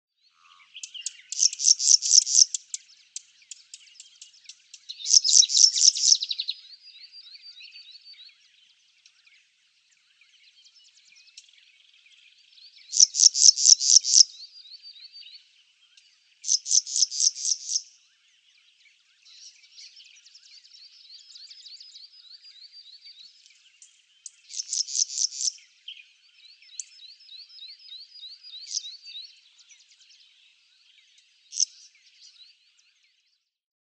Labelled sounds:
Pale Prinia (Prinia somalica)
- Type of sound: song
- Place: South of Yabello, Ethiopia
- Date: 2015-12-15 8:00